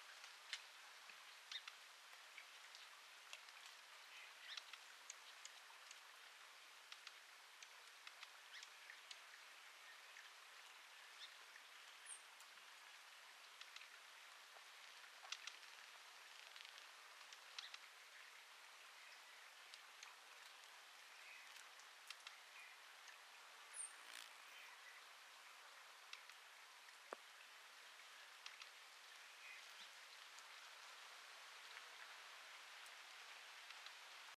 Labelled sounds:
Green Kingfisher (Chloroceryle americana)
- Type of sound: call